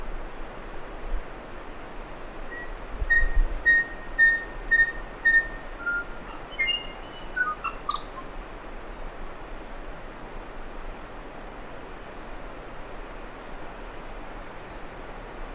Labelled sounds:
Tui (Prosthemadera novaeseelandiae)
- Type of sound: song
- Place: Karangarua, Westland District, West Coast, New Zealand
- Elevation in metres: 50
- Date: 2018-01-24 12:00